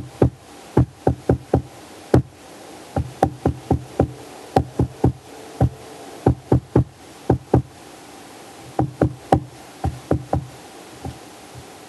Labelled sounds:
Black Woodpecker (Dryocopus martius)
- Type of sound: drumming